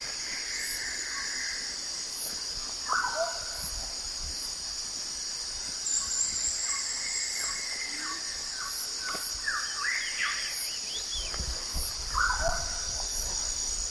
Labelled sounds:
Dusky-brown Oriole (Oriolus phaeochromus)
- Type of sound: song
- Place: Buli Road, East Halmahera, North Maluku, Indonesia
- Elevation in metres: 550
- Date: 2014-09-20 09:00